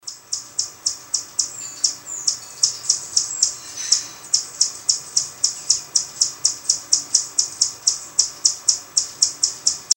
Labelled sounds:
Rufous-tailed Hummingbird (Amazilia tzacatl)
- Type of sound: call
- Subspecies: jucunda
- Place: Tandayapa Bird Lodge, Tandayapa Valley, Pichincha, Ecuador
- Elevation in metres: 1500
- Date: 2007-01-15
- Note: From the bushes next to the feeders, from a dull plumaged bird probably female but the white spot behind the eye seems too big and there was no red in the bill. Could be Fawn-breasted Brilliant. Compare it to XC47068